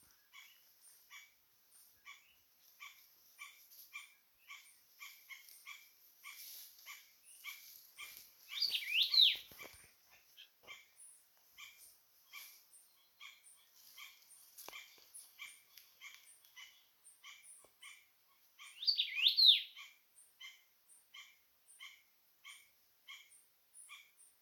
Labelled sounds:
Puerto Rican Woodpecker (Melanerpes portoricensis)
- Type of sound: call
- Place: Maricao, Maricao, Maricao, Puerto Rico
- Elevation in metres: 700
- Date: 2022-07-02 08:20
- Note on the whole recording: Recorded on my Samsung Galaxy S9 using RecForge II. High pass filter ran and amplified. Puerto Rican Vireo was cut as XC737119